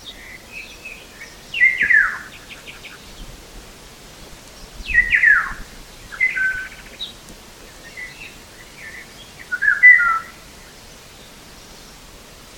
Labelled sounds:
Eurasian Golden Oriole (Oriolus oriolus)
- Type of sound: song